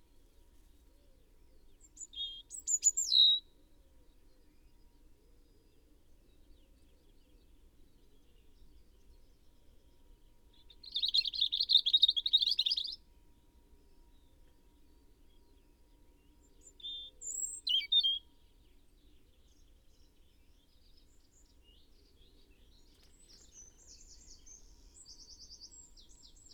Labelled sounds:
European Robin (Erithacus rubecula)
- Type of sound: song